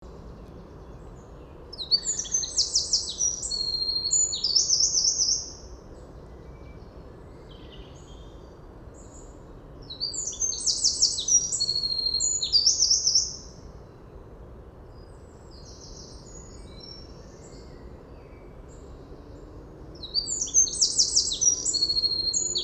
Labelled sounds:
Eurasian Wren (Troglodytes troglodytes)
- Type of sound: song
- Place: Paris, Paris, Île-de-France, France
- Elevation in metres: 50
- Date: 2013-06-14 08:00
- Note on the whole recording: individu 4